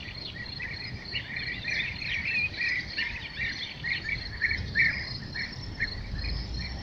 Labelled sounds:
European Bee-eater (Merops apiaster)
- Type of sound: call, flight call
- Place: Trissino, Provincia di Vicenza, Veneto, Italy
- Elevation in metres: 120
- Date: 2019-05-25 14:30